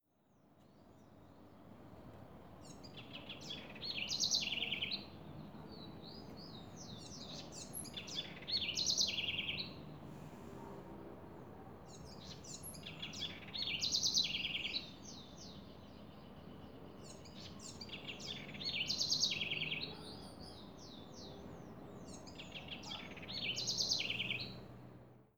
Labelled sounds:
House Wren (Troglodytes aedon)
- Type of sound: song
- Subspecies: musculus
- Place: Posadas, Capital, Misiónes, Argentina
- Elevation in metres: 130
- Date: 2016-10-15 06:30
- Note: Individuo adulto registrado vocalizando de manera espontánea en un limonero del patio de mi casa